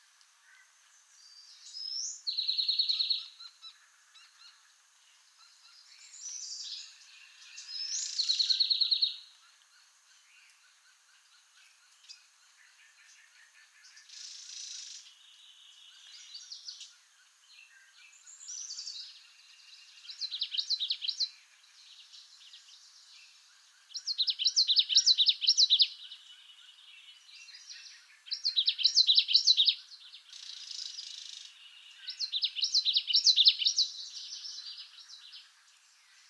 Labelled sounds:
Common Yellowthroat (Geothlypis trichas)
- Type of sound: song